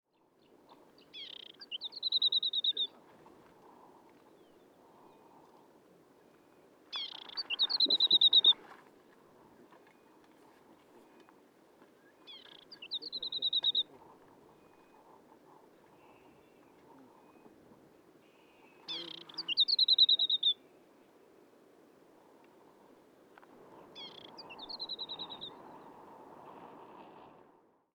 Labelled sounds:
Asian Desert Warbler (Curruca nana)
- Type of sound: song
- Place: Khar Turan National Park (near Biyārjomand), Shahrud, Semnan, Iran
- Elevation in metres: 1100
- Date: 2017-04-18 10:51